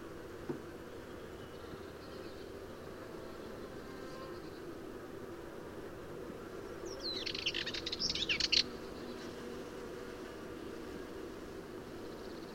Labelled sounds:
Sardinian Warbler (Curruca melanocephala)
- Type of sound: song